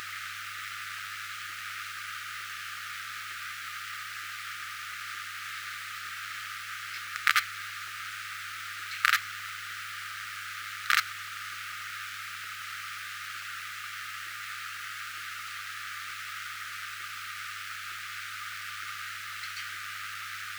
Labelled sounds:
Cyprian Plump Bush-cricket (Isophya mavromoustakisi)
- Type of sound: calling song
- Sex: male
- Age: adult
- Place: Lemesos, Chandria (33° 0' E, 34° 57' N), coll. K.-G. Heller, location: loc_HEL01001, Cyprus
- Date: 2001-05-13
- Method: studio recording
- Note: original filename: ISMV0102.wav, intervals of one to several minutes between songs; Tier adult 10.05.2001, 1 kHz high pass